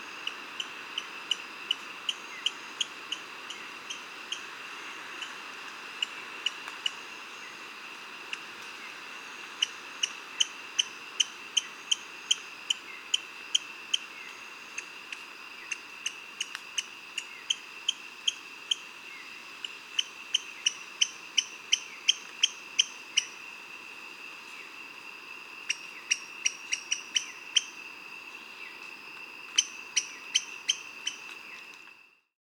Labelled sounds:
Helmeted Pygmy Tyrant (Lophotriccus galeatus)
- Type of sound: call